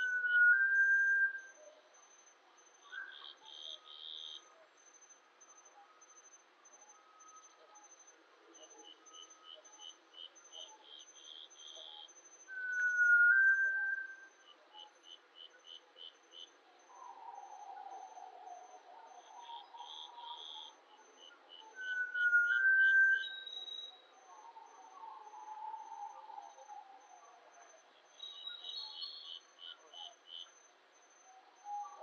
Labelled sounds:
Sunbittern (Eurypyga helias)
- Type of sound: song